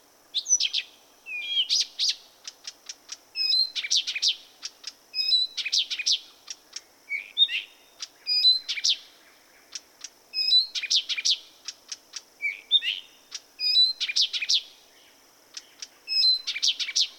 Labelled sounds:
Blyth's Reed Warbler (Acrocephalus dumetorum)